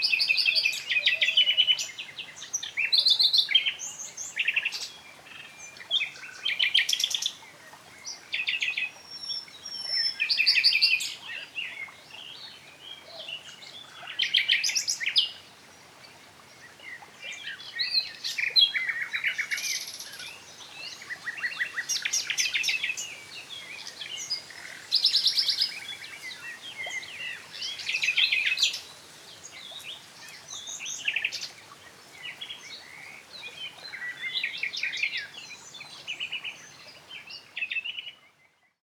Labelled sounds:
Common Nightingale (Luscinia megarhynchos)
- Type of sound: song